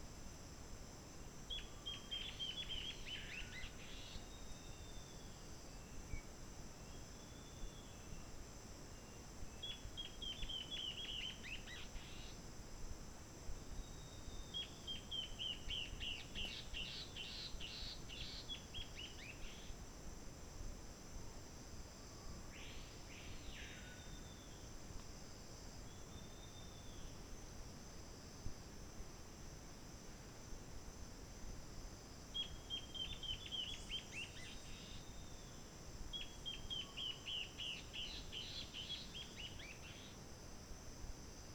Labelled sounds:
Peruvian Warbling Antbird (Hypocnemis peruviana)
- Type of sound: song